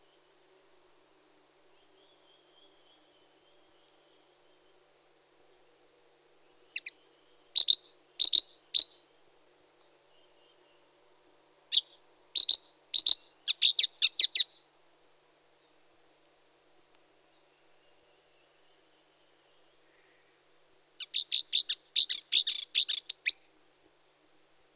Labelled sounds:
Marsh Warbler (Acrocephalus palustris)
- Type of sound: song